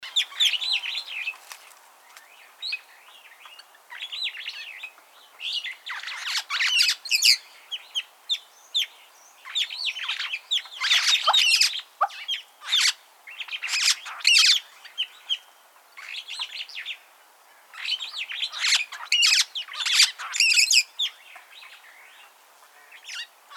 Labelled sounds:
Rüppell's Starling (Lamprotornis purpuroptera)
- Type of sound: song
- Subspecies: purpuroptera
- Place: Sandia Lodge nr Lake Baringo, Kenya
- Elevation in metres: 1000
- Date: 2018-11-19 14:59